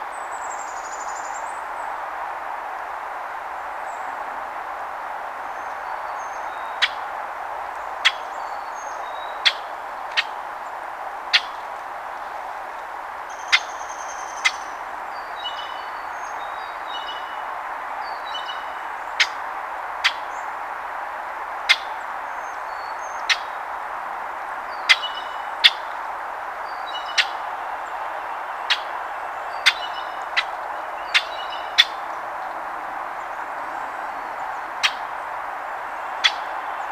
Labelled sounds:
Rusty Blackbird (Euphagus carolinus)
- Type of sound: call